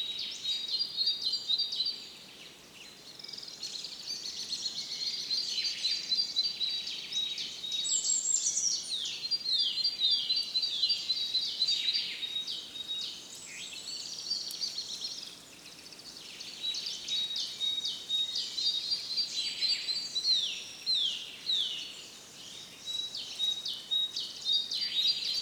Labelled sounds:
Great Tit (Parus major)
- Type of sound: song